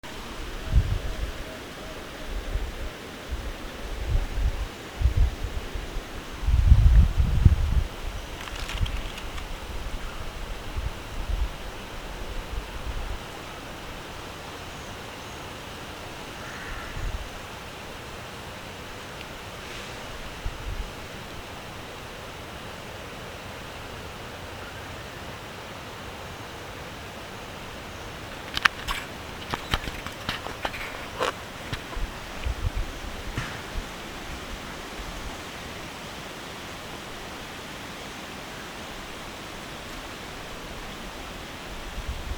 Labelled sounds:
Marquesan Imperial Pigeon (Ducula galeata)
- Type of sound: call
- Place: Hatiheu, Nukuhiva, Marqesas Is., French Polynesia, France
- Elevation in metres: 100
- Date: 2011-02-08 14:00
- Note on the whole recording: Very poor quality. Croaks heard at 16 sec. 59 sec. and 1:04 sec